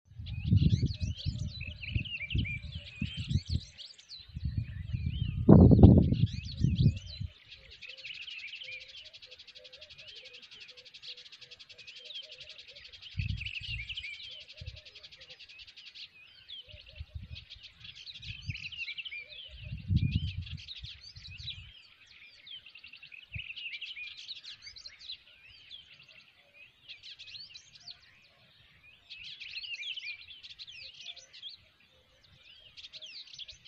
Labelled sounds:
Village Indigobird (Vidua chalybeata)
- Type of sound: song
- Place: Mandegee farm, oloitoktok, Kenya
- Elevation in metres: 1500
- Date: 2022-01-31 9:12